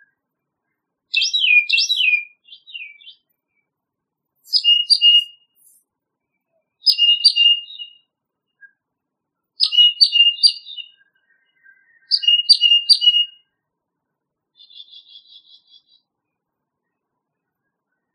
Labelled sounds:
Northern Mockingbird (Mimus polyglottos)
- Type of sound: call